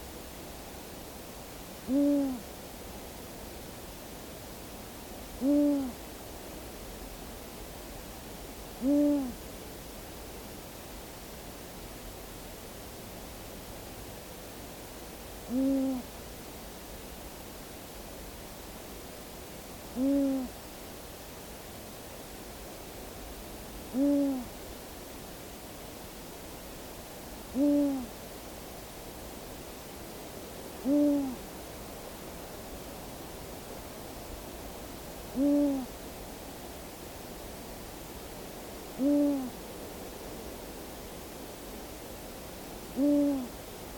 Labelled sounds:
Long-eared Owl (Asio otus)
- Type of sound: song